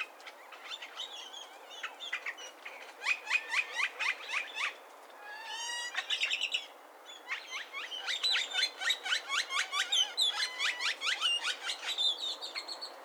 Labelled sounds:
Great-tailed Grackle (Quiscalus mexicanus)